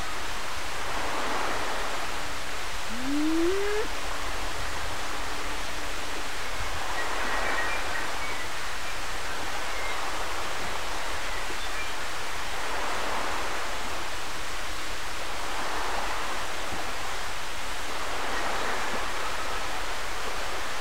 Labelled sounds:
New Zealand Pigeon (Hemiphaga novaeseelandiae)
- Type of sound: call